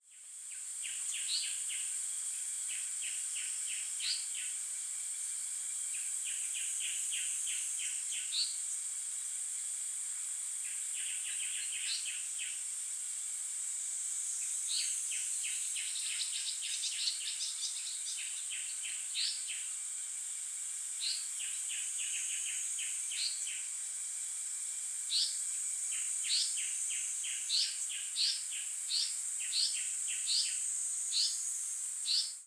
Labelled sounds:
Blyth's Paradise Flycatcher (Terpsiphone affinis)
- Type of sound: call
- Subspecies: indochinensis
- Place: Bach Ma National Park, Vietnam
- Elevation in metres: 1000
- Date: 2022-06-03 12:00